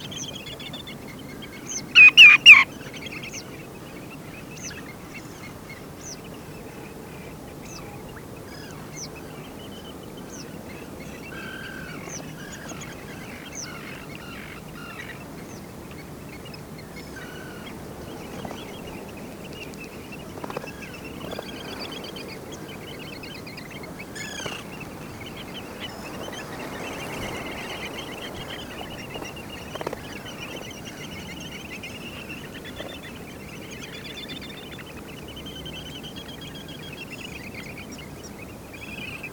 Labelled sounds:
Common Tern (Sterna hirundo)
- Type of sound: call